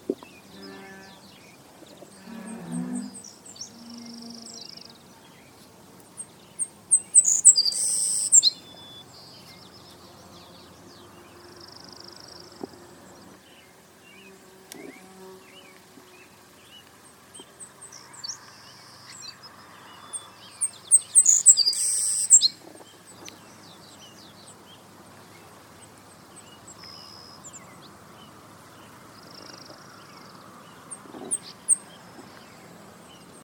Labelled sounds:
Savannah Sparrow (Passerculus sandwichensis)
- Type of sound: song